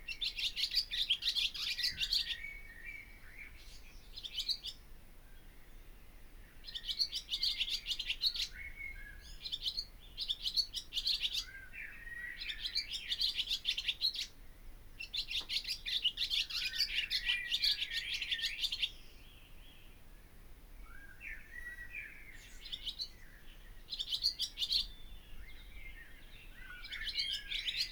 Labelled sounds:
Barn Swallow (Hirundo rustica)
- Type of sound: song